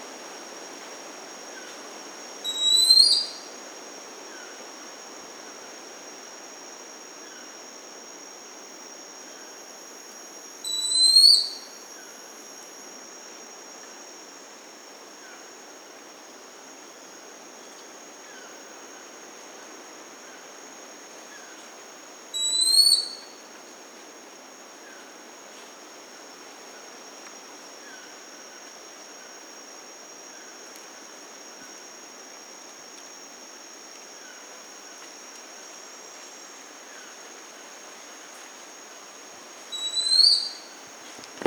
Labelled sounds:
Semiplumbeous Hawk (Leucopternis semiplumbeus)
- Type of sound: call